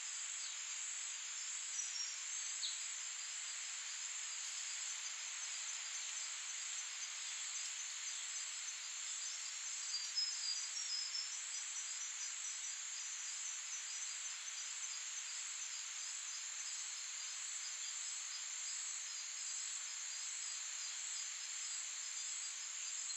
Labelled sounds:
Grey Fantail (Rhipidura albiscapa)
- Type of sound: song